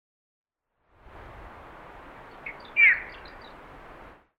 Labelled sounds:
Solitary Snipe (Gallinago solitaria)
- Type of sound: call
- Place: Ridder, Ivanovskiy Mountains, Kazakhstan
- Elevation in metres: 1850
- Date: 2013-06-29 21:30